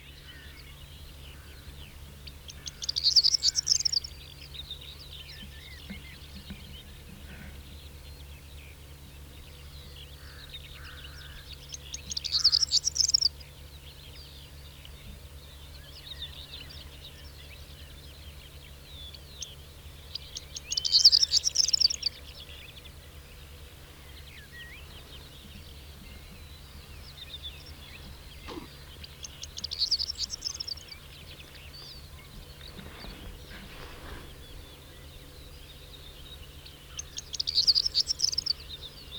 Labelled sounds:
Corn Bunting (Emberiza calandra)
- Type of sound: song
- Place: Egsgyden, Faaborg, Faaborg-Midtfyn Municipality, Region of Southern Denmark, Denmark
- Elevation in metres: 30
- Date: 2001-07-16 06:30